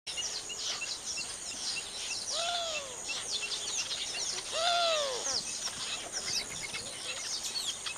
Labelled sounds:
Eurasian Collared Dove (Streptopelia decaocto)
- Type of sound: flight call
- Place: brazo del este, sevilla, andalucía, Spain
- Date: 2016-08-13